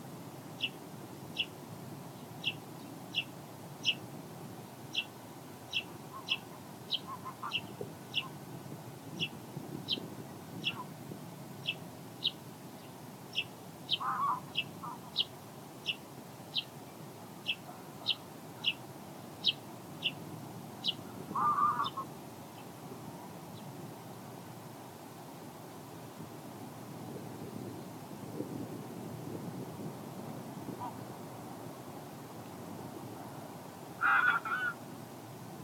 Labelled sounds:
Eurasian Tree Sparrow (Passer montanus)